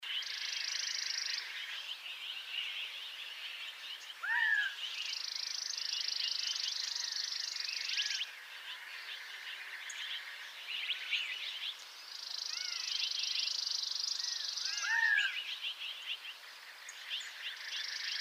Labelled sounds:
Chipping Sparrow (Spizella passerina)
- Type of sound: call, song
- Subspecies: arizonae
- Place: Portal, Arizona, United States
- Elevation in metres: 1400
- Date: 2015-04-23 07:47
- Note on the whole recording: relatively strong song for a wintering bird (an adult practicing versus subsong by a bird hatched last year?); some seep notes, e.g., 1:46; one primary bird singing, but multiple birds present, singing and calling